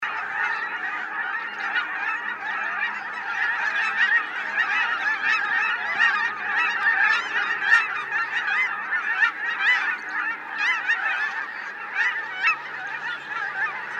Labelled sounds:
Cackling Goose (Branta hutchinsii)
- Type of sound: call
- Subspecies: minima
- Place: Staten Isl. Rd, San Joaquin County, California, United States
- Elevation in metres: 0
- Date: 2024-03-07 09:58
- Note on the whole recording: Large flock of Aleutian geese, most on ground, some flying in